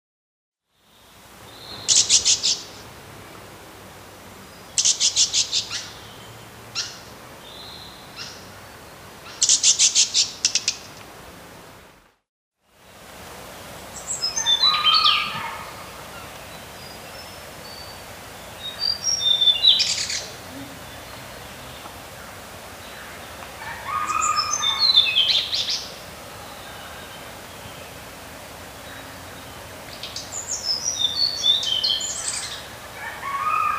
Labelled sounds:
Pale-chinned Blue Flycatcher (Cyornis poliogenys)
- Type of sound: call, song
- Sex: male
- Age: adult
- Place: Chitwan National Park, Nepal
- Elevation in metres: 200
- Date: 1992-02-27 09:15